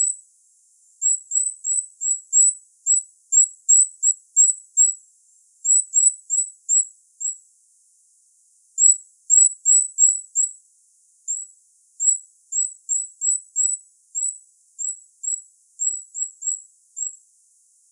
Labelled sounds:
Goldcrest (Regulus regulus)
- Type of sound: call